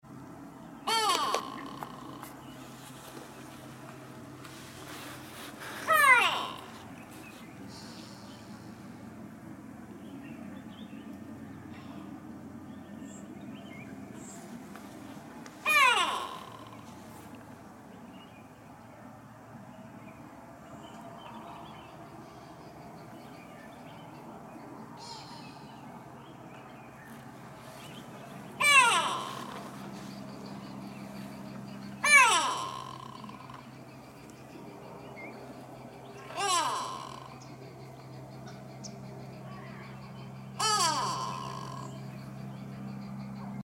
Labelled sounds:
Grey Go-away-bird (Crinifer concolor)
- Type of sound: song
- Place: Xaxaba, Ngamiland East, North-West District, Botswana
- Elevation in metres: 950
- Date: 2019-10-30 11:30
- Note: and some other birds